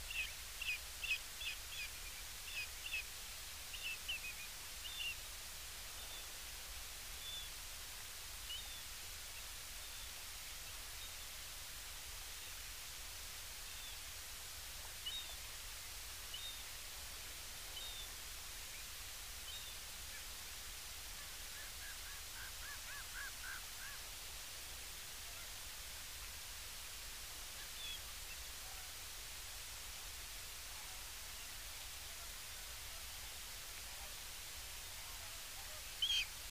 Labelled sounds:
Slender-billed Gull (Chroicocephalus genei)
- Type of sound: begging call
- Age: juvenile
- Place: salinas de bonanza, sanlúcar de barrameda, cádiz, andalucía, Spain
- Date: 2016-08-07